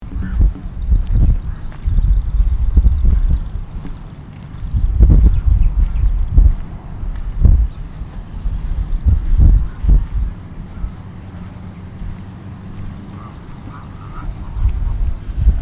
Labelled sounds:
Common Sandpiper (Actitis hypoleucos)
- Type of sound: flight call
- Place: Nusa Dua lagoon, Badung, Bali, Indonesia
- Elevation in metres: 10
- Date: 2013-10-08 17:30
- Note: Windy day , just before night ; 2 birds ; pond area with mangrove nearby